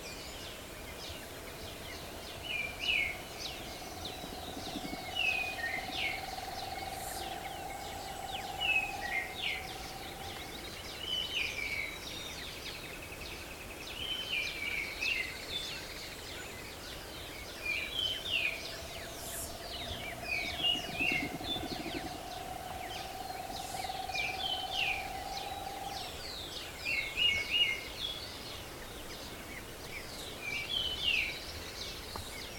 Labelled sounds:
Undulated Antpitta (Grallaria squamigera)